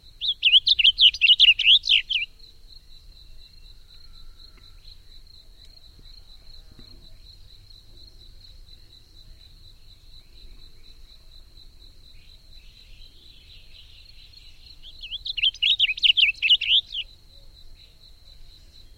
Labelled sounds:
Blue Grosbeak (Passerina caerulea)
- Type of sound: song
- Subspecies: eurhyncha
- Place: Maninalcingo. entre Ahuehuetltlan y Piaxtla, Puebla, Mexico
- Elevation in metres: 1500
- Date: 2016-08-12 07:30